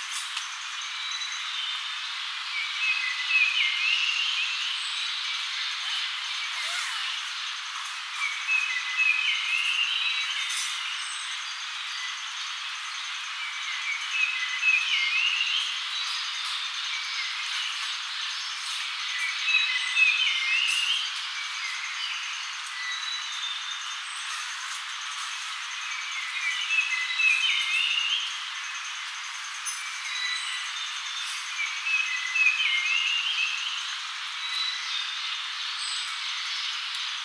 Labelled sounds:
Dapple-throat (Arcanator orostruthus)
- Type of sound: song